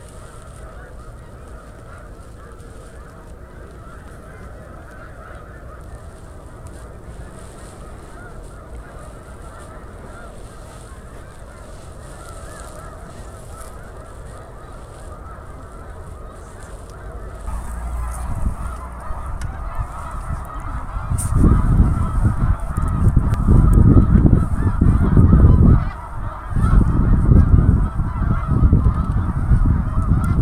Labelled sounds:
Snow Goose (Anser caerulescens)
- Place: Arthabaska Regional County Municipality (near Victoriaville), Centre-du-Québec, Quebec, Canada
- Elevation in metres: 130
- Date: 2022-10-22 07:00